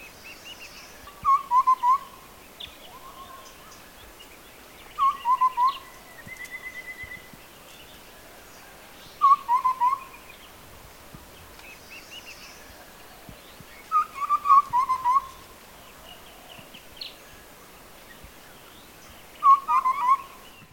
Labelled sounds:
White-browed Scimitar Babbler (Pomatorhinus schisticeps)
- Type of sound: duet, song
- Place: Tambon Mae Sun, Amphoe Fang, Chang Wat Chiang Mai, Thailand
- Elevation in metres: 1900
- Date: 2014-03-01 07:15
- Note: At least 5 birds present in bushes and small trees on open slope along Arunothai Road south of Ban Luang